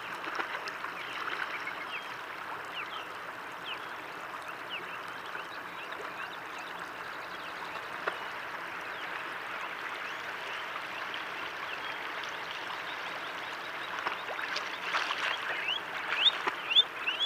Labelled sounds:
Spotted Sandpiper (Actitis macularius)
- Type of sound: song